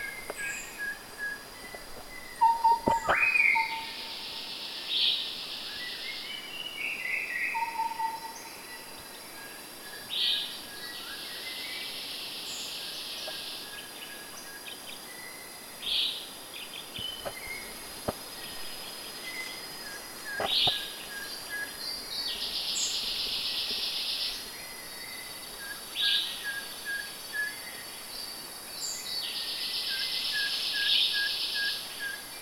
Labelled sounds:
Southern Boubou (Laniarius ferrugineus)
- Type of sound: song